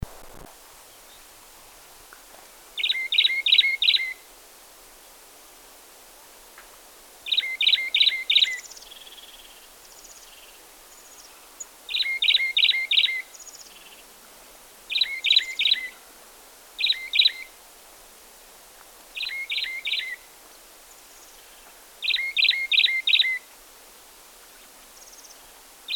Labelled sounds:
Juniper Titmouse (Baeolophus ridgwayi)
- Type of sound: song
- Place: Mojave National Preserve, San Bernardino County, California, United States
- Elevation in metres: 1400
- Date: 1999-04-25 11:50